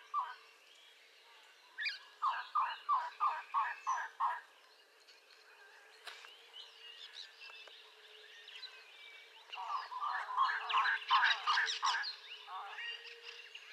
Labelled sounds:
Elegant Trogon (Trogon elegans)
- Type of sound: song